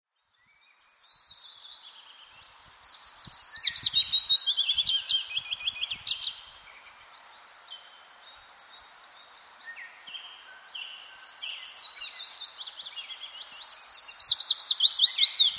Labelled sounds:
Willow Warbler (Phylloscopus trochilus)
- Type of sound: song
- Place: Jerikonmäki, Kirkkonummi, Uusimaa, Finland
- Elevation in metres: 10
- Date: 2013-05-18 08:11